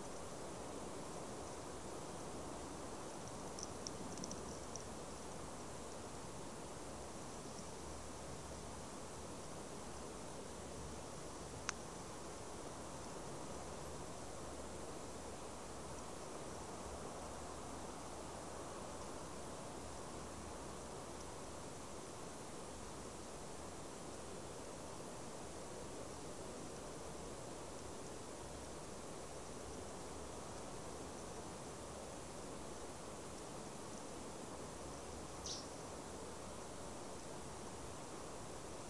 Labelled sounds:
Cetti's Warbler (Cettia cetti)
- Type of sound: song